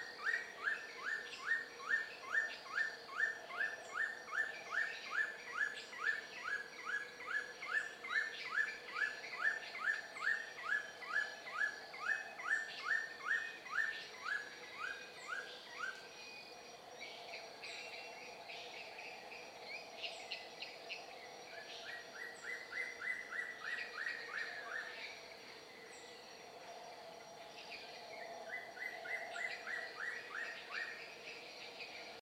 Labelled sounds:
Buff-throated Woodcreeper (Xiphorhynchus guttatus)